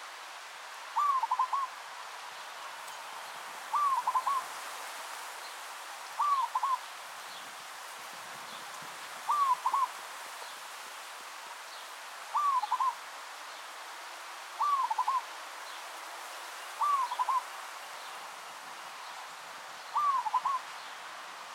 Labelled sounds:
Zebra Dove (Geopelia striata)